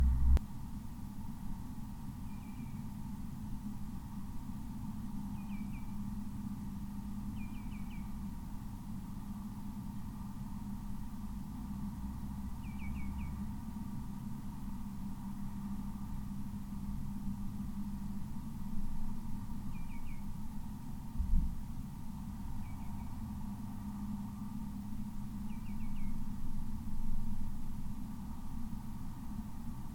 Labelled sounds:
Common Greenshank (Tringa nebularia)
- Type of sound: nocturnal flight call
- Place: Great Britain (near Kintore), Aberdeenshire, Scotland, United Kingdom
- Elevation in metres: 60
- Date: 2020-09-17 01:05